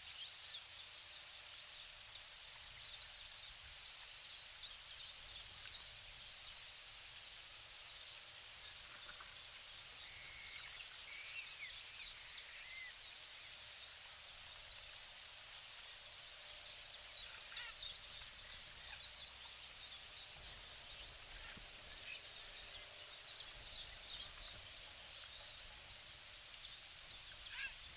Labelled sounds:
Common Chiffchaff (Phylloscopus collybita)